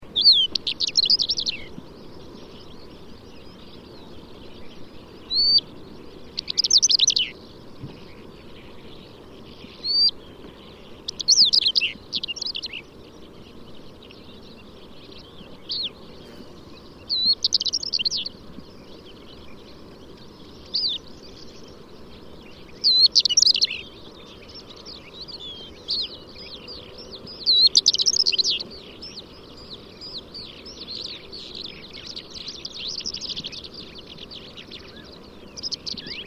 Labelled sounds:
Greater Short-toed Lark (Calandrella brachydactyla)
- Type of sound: song
- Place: Timoneda d'Alfés, Lleida, Catalonia, Spain
- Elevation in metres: 190
- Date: 2015-04-25 12:08